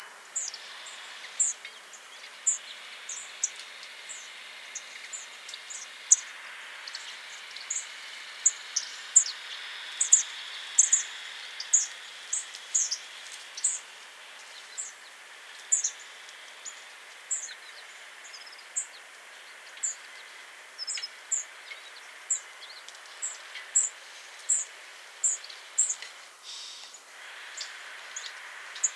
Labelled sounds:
Yellowhammer (Emberiza citrinella)
- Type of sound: "juvenile buzz", call, flight call, various calls
- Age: juvenile
- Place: Parc de Saint-Cloud (near Saint-Cloud), Hauts-de-Seine, Île-de-France, France
- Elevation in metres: 130
- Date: 2019-08-16 07:00